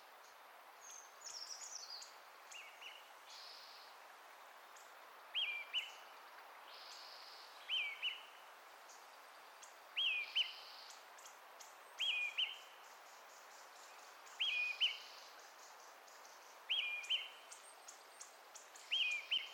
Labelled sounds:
Olive-sided Flycatcher (Contopus cooperi)
- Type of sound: song